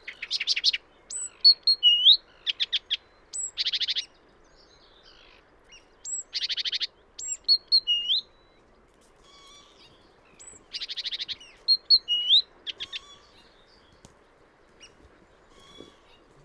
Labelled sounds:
Blyth's Reed Warbler (Acrocephalus dumetorum)
- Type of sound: song